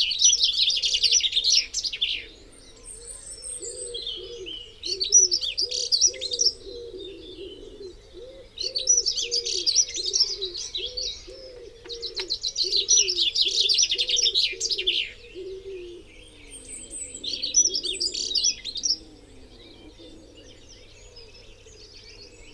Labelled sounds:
Common Chaffinch (Fringilla coelebs)
- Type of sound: song